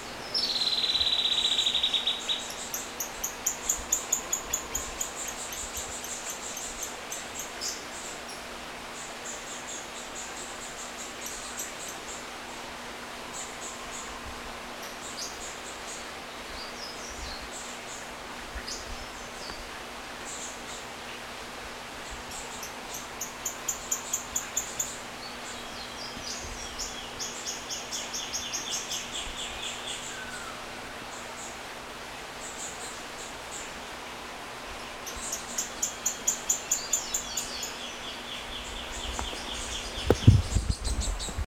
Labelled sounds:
Ochre-breasted Foliage-gleaner (Anabacerthia lichtensteini)
- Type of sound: call